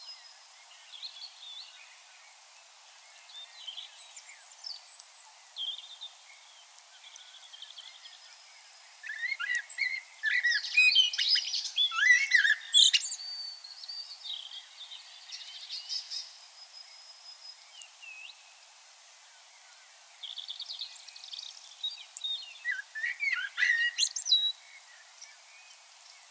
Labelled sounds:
Common Blackbird (Turdus merula)